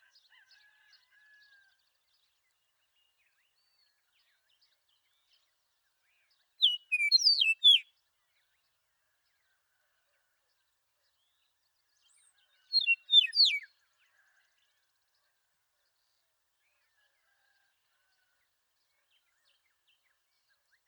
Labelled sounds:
Eastern Meadowlark (Sturnella magna)
- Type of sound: song